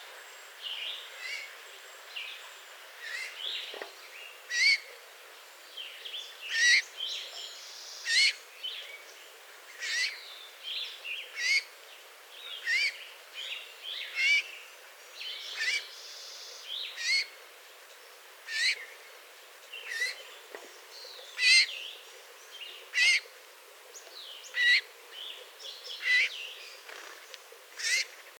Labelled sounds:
Hepatic Tanager (Piranga hepatica)
- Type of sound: call